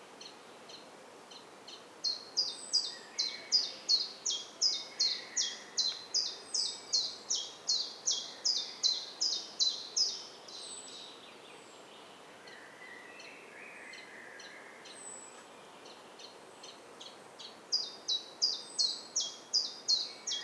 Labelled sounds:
Common Chiffchaff (Phylloscopus collybita)
- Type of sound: song